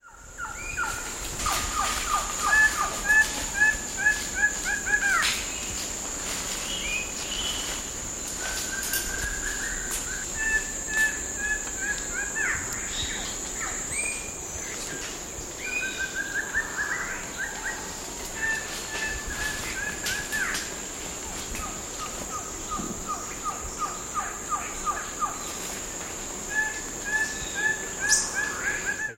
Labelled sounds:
Mouse-colored Antshrike (Thamnophilus murinus)
- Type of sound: song
- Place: Rio Grande forest reserve, Bolívar, Venezuela
- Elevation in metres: 160
- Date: 2012-10-01 00:00